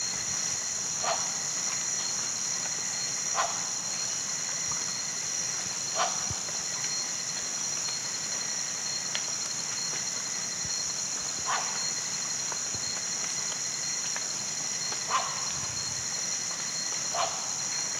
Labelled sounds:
Marail Guan (Penelope marail)
- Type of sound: call
- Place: km 88 area, Bolivar, Venezuela
- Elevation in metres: 100
- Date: 2002-07-25 05:25
- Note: ID certainty 90%. (Archiv. tape 152 side A track 21 seq. A)